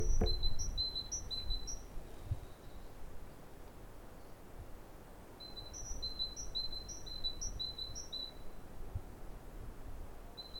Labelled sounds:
Great Tit (Parus major)
- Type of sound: song
- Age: adult
- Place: Kinloch, Isle of Rum, Scotland, United Kingdom
- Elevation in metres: 30
- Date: 2021-03-20 11:00